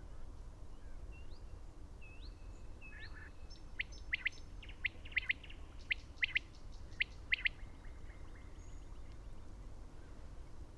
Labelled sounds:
Common Quail (Coturnix coturnix)
- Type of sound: song